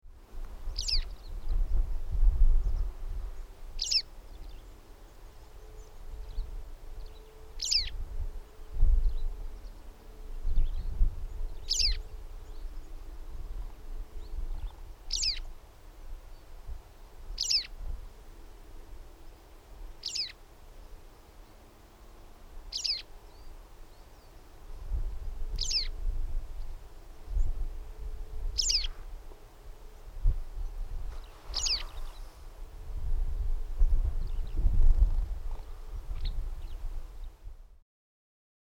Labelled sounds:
White Wagtail (Motacilla alba)
- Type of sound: call
- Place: Gmina Wieczfnia Kościelna (near Grzebsk), mławski, mazowieckie, Poland
- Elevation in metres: 130
- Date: 2017-09-26 09:30
- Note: The same bird XC390098